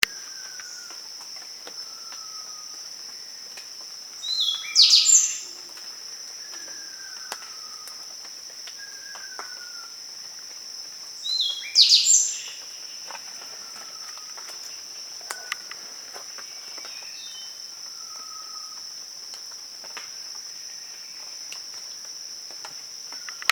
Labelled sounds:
Long-legged Thicketbird (Cincloramphus rufus)
- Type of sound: song
- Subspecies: rufus
- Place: Wainimala, Nadroga-Navosa, Western Division, Fiji
- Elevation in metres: 850
- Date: 2016-07-23 09:00